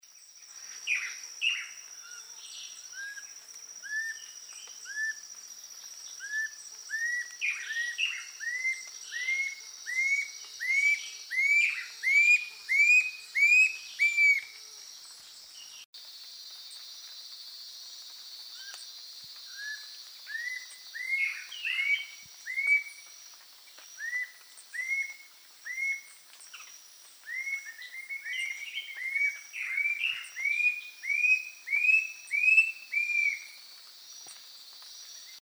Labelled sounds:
Grey-hooded Attila (Attila rufus)
- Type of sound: call, song
- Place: Ubatuba, SP. Prumirim, Brazil
- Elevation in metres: 70
- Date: 1995-01-02 07:00
- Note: Humid forest. Song and one short call